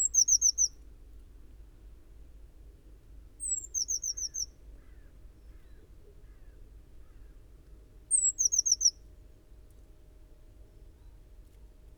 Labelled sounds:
Eurasian Blue Tit (Cyanistes caeruleus)